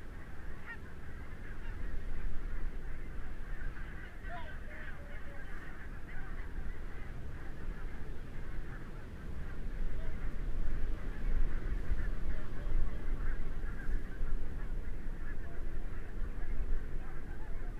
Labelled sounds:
Barnacle Goose (Branta leucopsis)